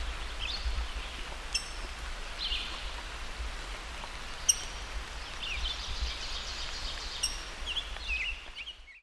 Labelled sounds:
Rose-breasted Grosbeak (Pheucticus ludovicianus)
- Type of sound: call
- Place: Shawnee State Forest, Scioto County, Ohio, United States
- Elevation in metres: 180
- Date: 2018-05-05 08:00